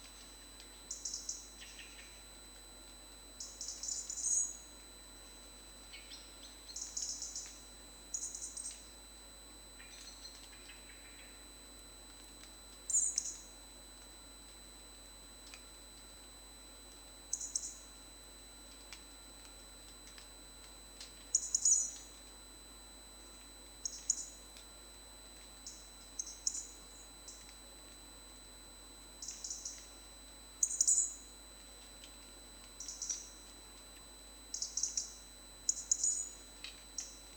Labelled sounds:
European Robin (Erithacus rubecula)
- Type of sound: call
- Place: Hov, Uppsala län, Sweden
- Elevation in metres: 30
- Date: 2019-08-08 03:38